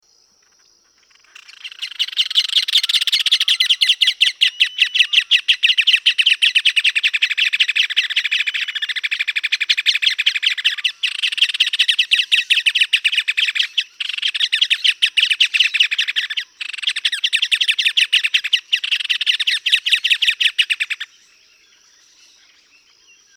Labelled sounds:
Grey-crested Cacholote (Pseudoseisura unirufa)
- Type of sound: song
- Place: Fazenda Santa Tereza, Rio Pixaim, Mato Grosso, Brazil
- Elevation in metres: 110
- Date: 2012-10-14 05:40
- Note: natural vocalizations; duet song from a pair of birds immediately after one of the pair flew in to the tree where the other was perched. The birds were located in a short tree along the Pixaim River, at the edge of gallery woodland